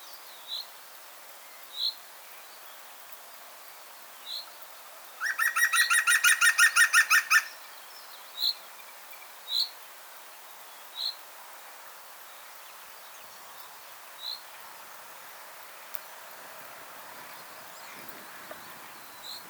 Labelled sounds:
Common Chaffinch (Fringilla coelebs)